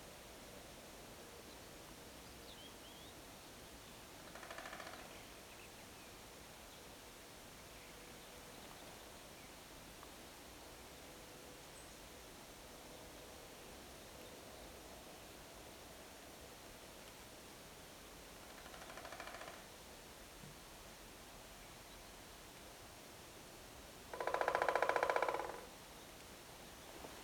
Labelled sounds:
Eurasian Three-toed Woodpecker (Picoides tridactylus)
- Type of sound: drumming